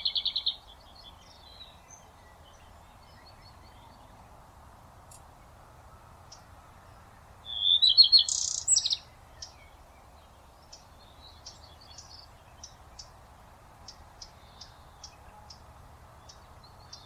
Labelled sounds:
Common Redstart (Phoenicurus phoenicurus)